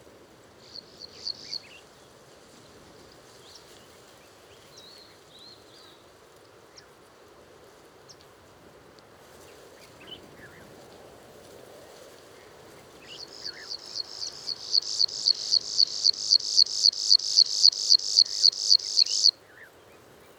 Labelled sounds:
Delicate Prinia (Prinia lepida)
- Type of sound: song
- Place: Göksu deltası, Silifke, Mersin, Turkey
- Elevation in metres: 0
- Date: 2023-05-05 16:00